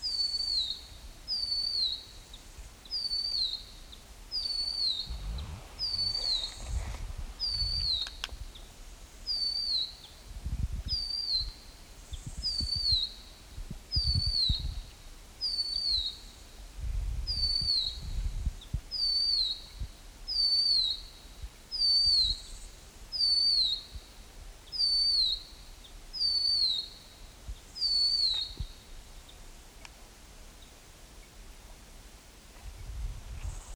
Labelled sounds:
Band-winged Nightjar (Systellura longirostris)